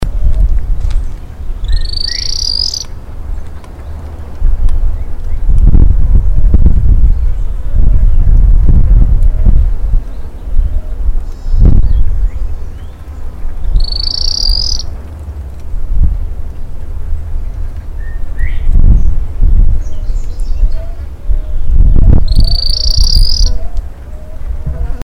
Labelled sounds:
Slender-billed Inezia (Inezia tenuirostris)
- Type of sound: song
- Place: Cabo de la Vela (Guajira), Colombia
- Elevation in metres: 0
- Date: 2005-07-25